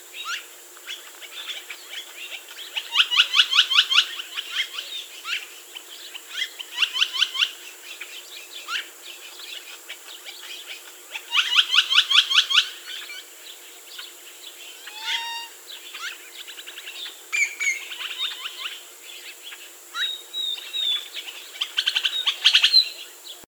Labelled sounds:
Great-tailed Grackle (Quiscalus mexicanus)